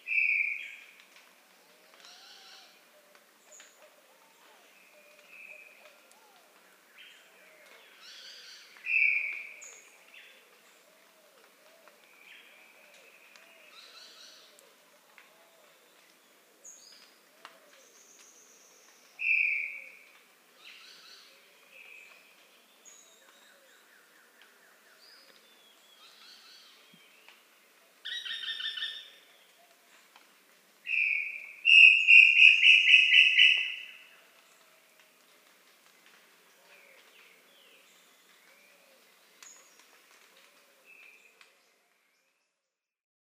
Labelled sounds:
Brown Tinamou (Crypturellus obsoletus)
- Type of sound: song